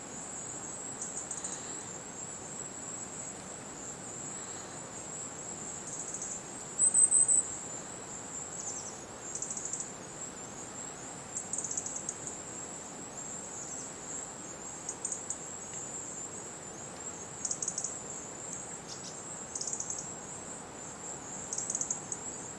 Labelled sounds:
Goldcrest (Regulus regulus)
- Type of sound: alarm call
- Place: Flamborough Head, East Yorkshire, UK, United Kingdom
- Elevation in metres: 40
- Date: 2020-10-14 14:39
- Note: Calls of a flock of Goldcrests mocking/alarm calling at a Kestrel. The Kestrel was perched, preening, in a bare tree above the canopy of sycamore leaves. The Goldcrests all rose to the top of the sycamores, calling in a highly agitated manner